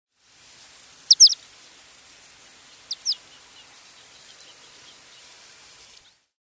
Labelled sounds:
Horned Lark (Eremophila alpestris)
- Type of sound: flight call
- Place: Fiesta Island, San Diego, California, United States
- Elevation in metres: 0
- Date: 2020-12-12 09:54
- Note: one flew over